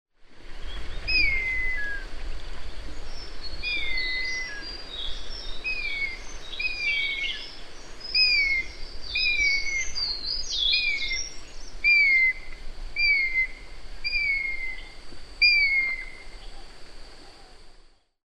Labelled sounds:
African Grey Hornbill (Lophoceros nasutus)
- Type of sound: call
- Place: Mole National Park, Ghana
- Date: 2022-03-17 09:00
- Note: Presumably this species. Or else some raptor??